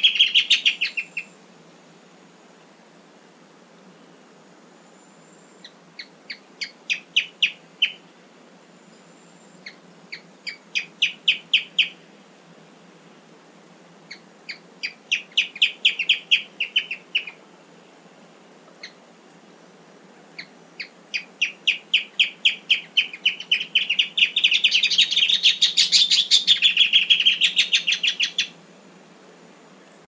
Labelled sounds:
Band-tailed Hornero (Furnarius figulus)
- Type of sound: song